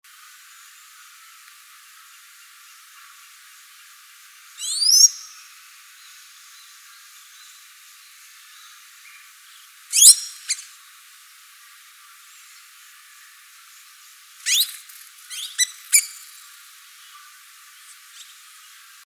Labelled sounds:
Palm Tanager (Thraupis palmarum)
- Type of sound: call
- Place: Finca San Jorge, Morelia/Caquetá, Colombia
- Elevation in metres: 240
- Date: 2020-04-05 11:30